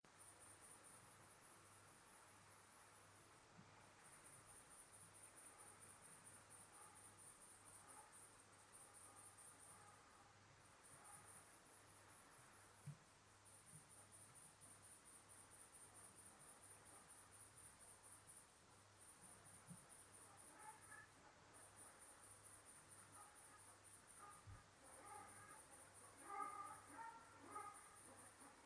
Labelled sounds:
Brant Goose (Branta bernicla)
- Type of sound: nocturnal flight call
- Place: Osmussaare / Odensholm, Lääne-Nigula Parish, Lääne maakond, Estonia
- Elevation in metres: 10
- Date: 2022-09-24 23:44